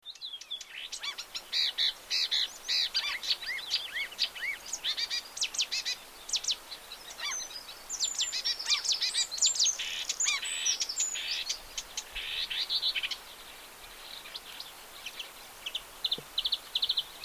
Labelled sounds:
Marsh Warbler (Acrocephalus palustris)
- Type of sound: Song
- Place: Dune reserve near Castricum, Noord-Holland, Netherlands
- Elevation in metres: 0
- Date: 2002-05-31 08:30
- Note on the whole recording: Same bird as XC24714